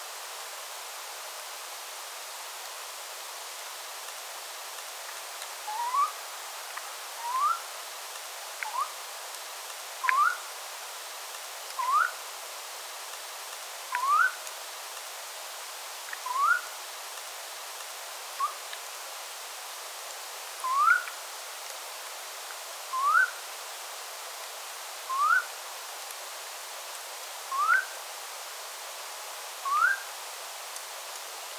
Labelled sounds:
Boreal Owl (Aegolius funereus)